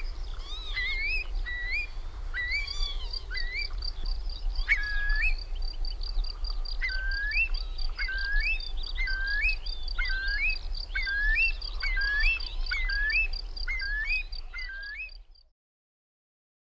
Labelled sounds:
Eurasian Curlew (Numenius arquata)